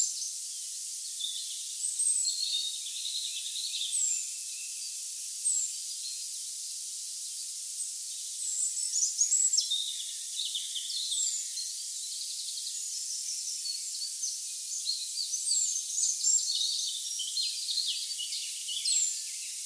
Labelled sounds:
European Robin (Erithacus rubecula)
- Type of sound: alarm call